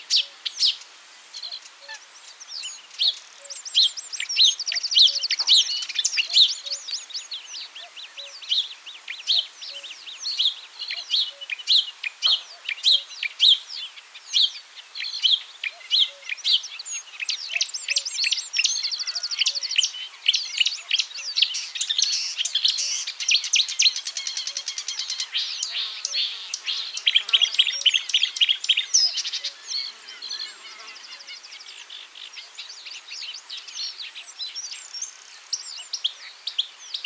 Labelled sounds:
Marsh Warbler (Acrocephalus palustris)
- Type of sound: song